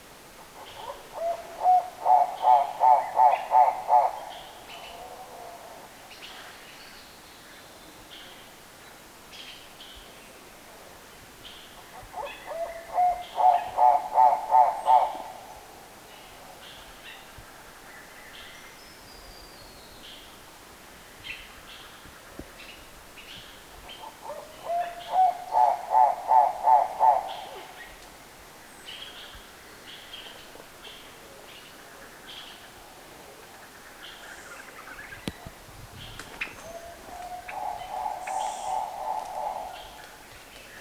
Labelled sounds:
Livingstone's Turaco (Tauraco livingstonii)
- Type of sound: song
- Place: Suni camp, Chita Forest, southern Udzungwa Scarp, Tanzania
- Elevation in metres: 1502
- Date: 2019-07-09 18:21